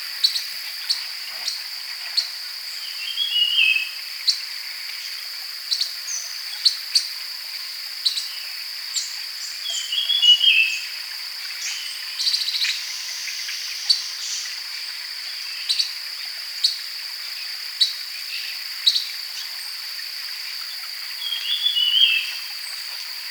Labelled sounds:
Dusky Fulvetta (Schoeniparus brunneus)
- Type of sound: call, song
- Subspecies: argutus
- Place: Hainan Sheng, China
- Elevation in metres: 850
- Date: 2018-12-02 13:00
- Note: road leading up to the "Twitter Valley" boardwalk of Jianfengling Nature Reserve in montane forest of Hainan: lots of birds in a mixed flock, in this recording Dusky Fulvetta singing and calling